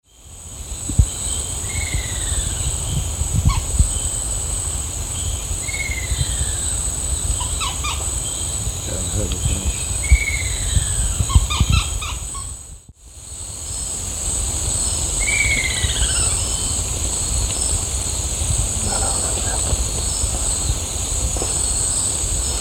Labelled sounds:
Spot-crowned Antvireo (Dysithamnus puncticeps)
- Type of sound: call
- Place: Esmeraldas: Humedal de Yalare, Ecuador
- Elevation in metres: 35
- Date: 1999-11-06